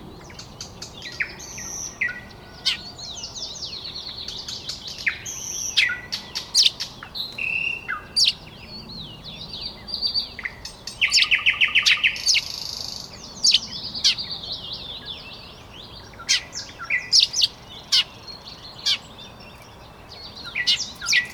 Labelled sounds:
Eurasian Tree Sparrow (Passer montanus)
- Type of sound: call